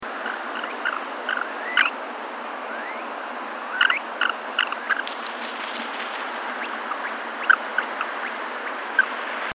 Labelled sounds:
Andean Goose (Chloephaga melanoptera)
- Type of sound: call
- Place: Satipo road, Junin, Peru
- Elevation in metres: 3700
- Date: 2009-11-25 11:00
- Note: at least three different call types from flushing birds